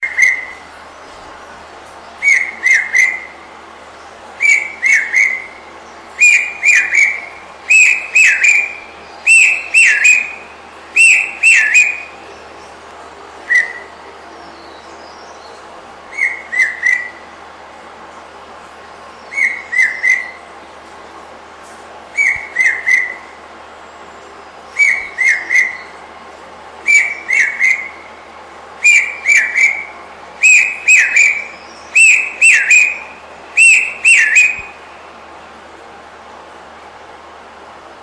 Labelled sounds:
Dark Hawk-Cuckoo (Hierococcyx bocki)
- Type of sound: song
- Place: Mt Kinabalu, Sabah, East Malaysia, Malaysia
- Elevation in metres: 2000
- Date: 2015-09-17 09:00